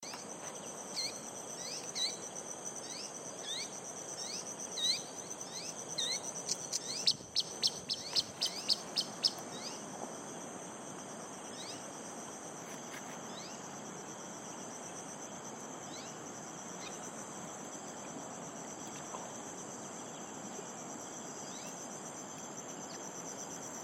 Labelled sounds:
Rufous-winged Cisticola (Cisticola galactotes)
- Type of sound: call
- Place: Bizana, Transkei District, Eastern Cape, South Africa
- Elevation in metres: 0
- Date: 2018-03-24 07:00
- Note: Two birds seen perched on a little shrub over rank marshy grassland with a steep cliff on one side and a river on the otherside in the early morning in late summer